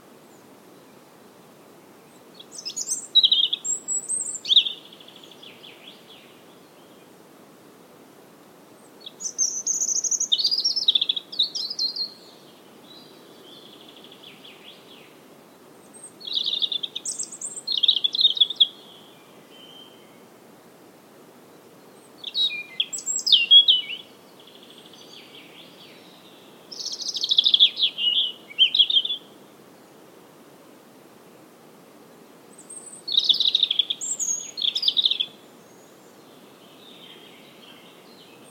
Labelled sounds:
European Robin (Erithacus rubecula)
- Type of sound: song